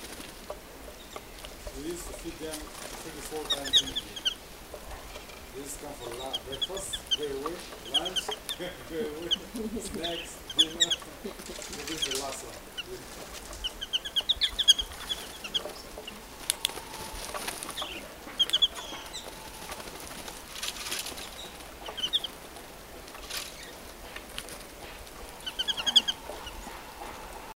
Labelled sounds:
White-throated Laughingthrush (Pterorhinus albogularis)
- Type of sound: call